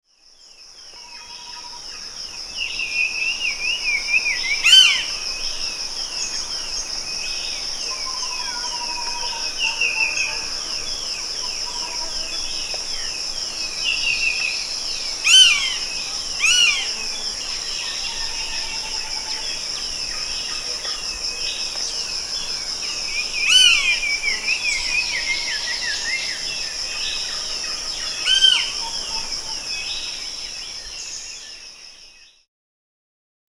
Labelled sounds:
Banded Woodpecker (Chrysophlegma miniaceum)
- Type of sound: song
- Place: SAFE project, Sabah, Borneo, Malaysia
- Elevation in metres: 400